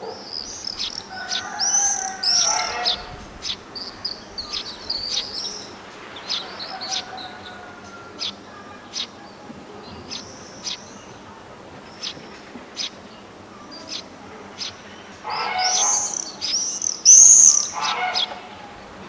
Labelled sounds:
Common Swift (Apus apus)
- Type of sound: flight call